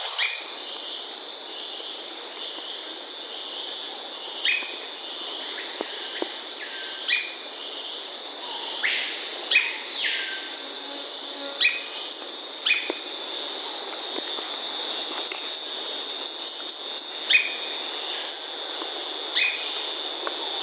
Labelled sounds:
Black-headed Antbird (Percnostola rufifrons)
- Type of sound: call
- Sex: male
- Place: Serra do Navio, Serra do Navio, Amapá, Brazil
- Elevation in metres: 110
- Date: 2015-01-01 13:30
- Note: solitary bird in a patch of secondary forest close to town